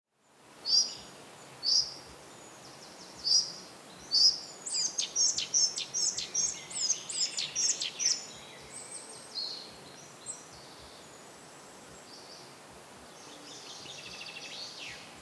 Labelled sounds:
Semicollared Flycatcher (Ficedula semitorquata)
- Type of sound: call, song
- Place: Kelardasht, Mazandaran Province, Iran
- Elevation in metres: 1900
- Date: 2022-04-19 14:00